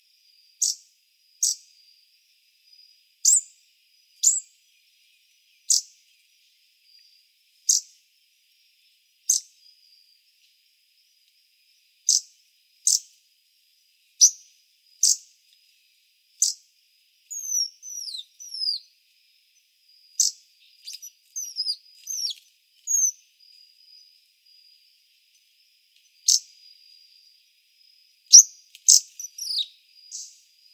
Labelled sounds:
Seychelles Sunbird (Cinnyris dussumieri)
- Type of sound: call
- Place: Port Glaud, Seychelles
- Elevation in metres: 500
- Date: 2017-10-26 18:00